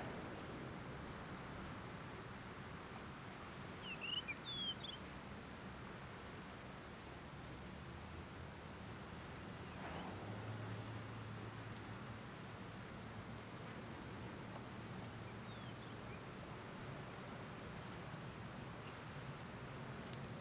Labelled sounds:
Blue Rock Thrush (Monticola solitarius)